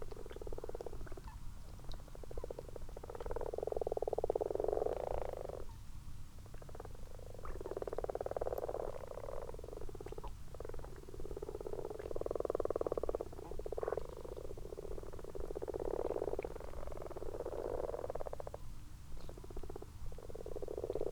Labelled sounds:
Common Frog (Rana temporaria)
- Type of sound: advertisement call